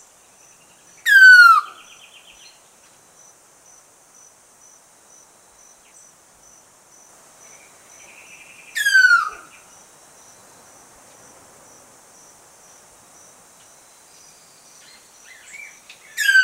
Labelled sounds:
Red-breasted Coua (Coua serriana)
- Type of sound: song